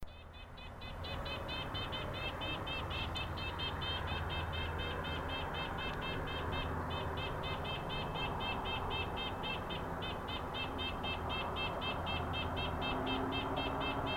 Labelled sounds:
Red-breasted Nuthatch (Sitta canadensis)
- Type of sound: call
- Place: Kirk Hill Natural Area, Gallatin County, Montana, United States
- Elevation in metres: 1700
- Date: 2015-10-18 11:01